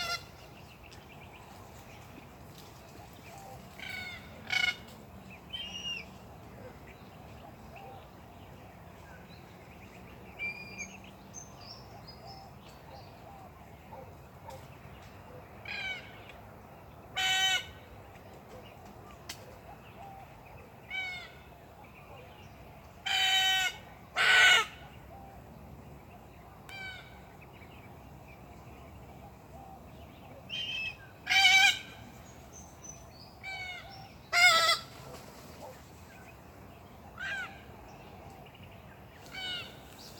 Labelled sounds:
Red-tailed Black Cockatoo (Calyptorhynchus banksii)
- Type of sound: call